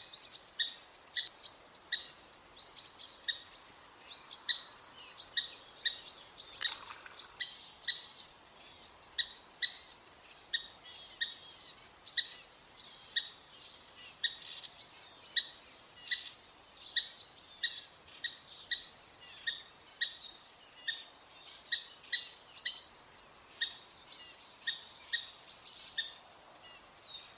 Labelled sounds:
Water Rail (Rallus aquaticus)
- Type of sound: alarm call